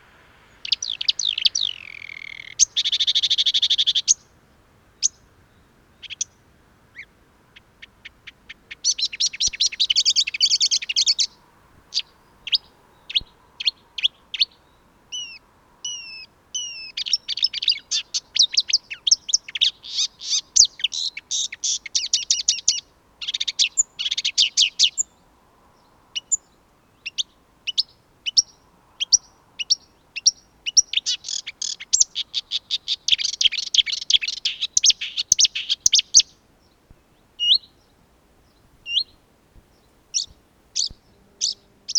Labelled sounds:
Marsh Warbler (Acrocephalus palustris)
- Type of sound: song